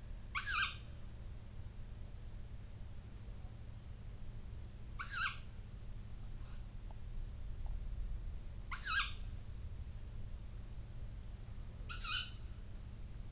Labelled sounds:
Tawny Owl (Strix aluco)
- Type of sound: call